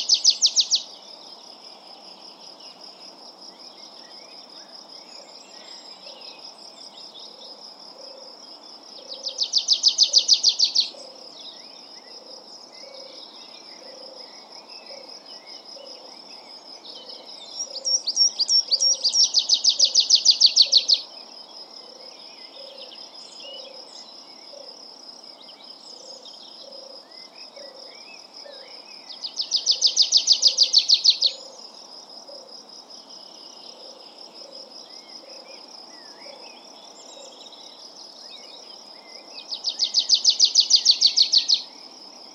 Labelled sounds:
Tree Pipit (Anthus trivialis)
- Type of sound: song